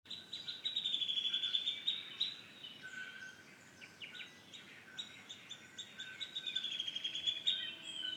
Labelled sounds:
Lesser Woodcreeper (Xiphorhynchus fuscus)
- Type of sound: song
- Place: Rio Preto, Itanhaém, São Paulo, Brazil
- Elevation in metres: 20
- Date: 2016-09-09 09:30